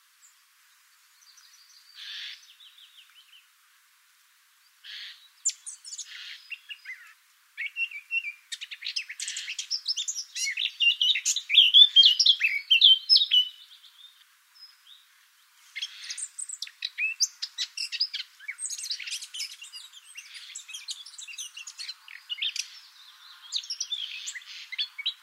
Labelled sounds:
Eurasian Blackcap (Sylvia atricapilla)
- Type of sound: song